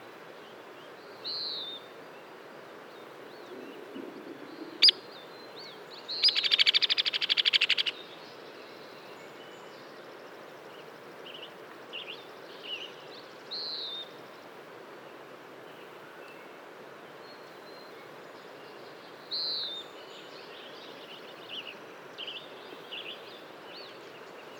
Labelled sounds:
Hairy Woodpecker (Leuconotopicus villosus)